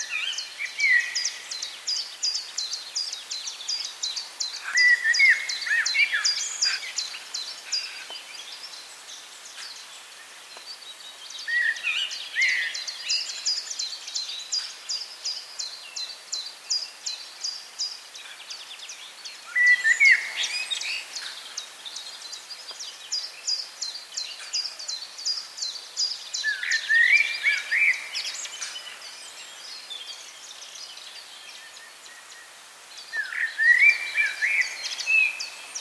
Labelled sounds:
Common Blackbird (Turdus merula)
- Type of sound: song